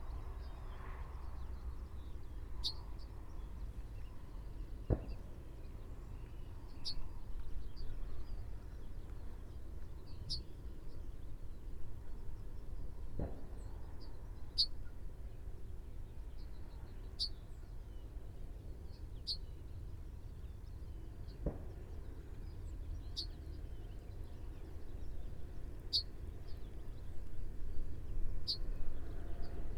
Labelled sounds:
Yellowhammer (Emberiza citrinella)
- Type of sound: call
- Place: Ryedale District (near Helperthorpe), North Yorkshire, England, United Kingdom
- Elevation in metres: 80
- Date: 2017-03-31 09:35